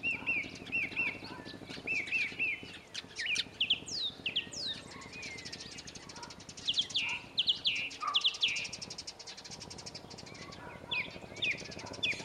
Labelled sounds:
Song Thrush (Turdus philomelos)
- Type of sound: song